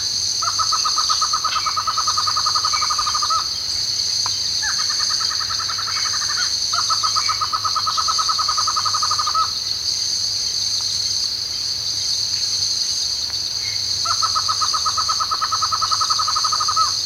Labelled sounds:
Collared Antshrike (Thamnophilus bernardi)
- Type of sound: duet